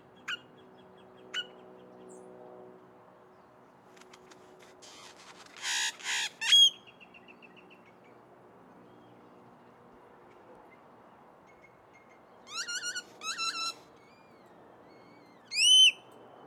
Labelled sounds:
Great-tailed Grackle (Quiscalus mexicanus)